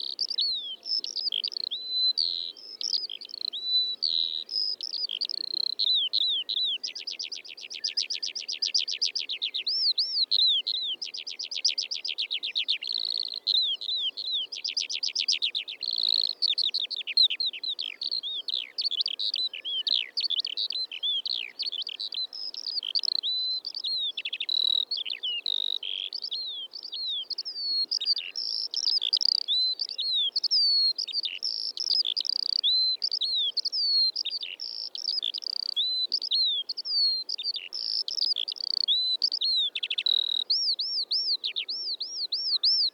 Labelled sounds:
Eurasian Skylark (Alauda arvensis)
- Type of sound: song